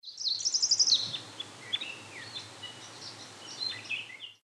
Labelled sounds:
Parrot Crossbill (Loxia pytyopsittacus)
- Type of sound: flight call
- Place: Örskär, Uppland, Sweden
- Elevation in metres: 50
- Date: 2012-06-16 10:50
- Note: Somewhat hard to hear alongside the greenish warbler. Steeper call than typical Parrot; bird not seen well and no excitement call heard; still inferred to be Parrot